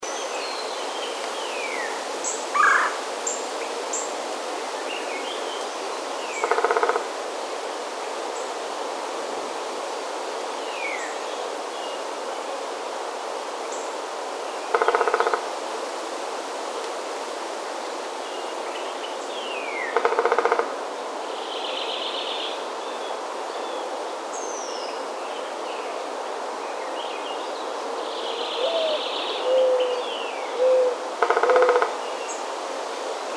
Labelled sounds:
Red-bellied Woodpecker (Melanerpes carolinus)
- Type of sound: song
- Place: W Lancaster, Lancaster Co., Pennsylvania, United States
- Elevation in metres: 130
- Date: 2012-05-10 07:05
- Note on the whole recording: Natural vocalization and drum from a male bird about 12m up in tall catalpa in suburban neighborhood